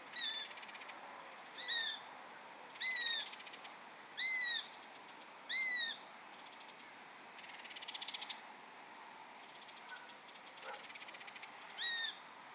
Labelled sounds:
Eurasian Sparrowhawk (Accipiter nisus)
- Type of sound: begging call